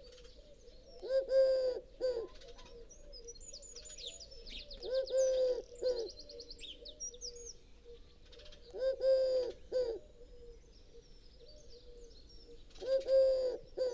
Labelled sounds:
Eurasian Collared Dove (Streptopelia decaocto)
- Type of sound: song